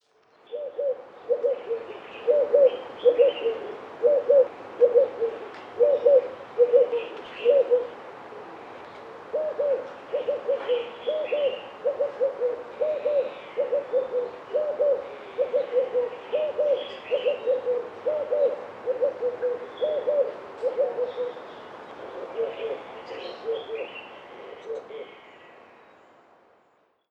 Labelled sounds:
Red-eyed Dove (Streptopelia semitorquata)
- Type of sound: song
- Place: Senegambia Hotel, Serrekunda, The Gambia, Gambia
- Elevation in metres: 0
- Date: 2021-11-21 17:11